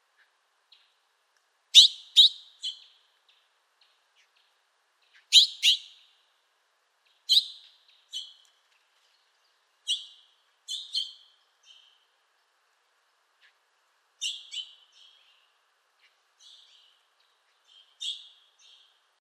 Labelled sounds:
Mexican Jay (Aphelocoma wollweberi)
- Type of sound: call